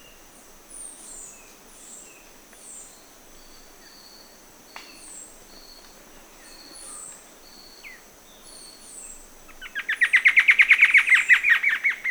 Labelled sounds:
Large-billed Antwren (Herpsilochmus longirostris)
- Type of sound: canto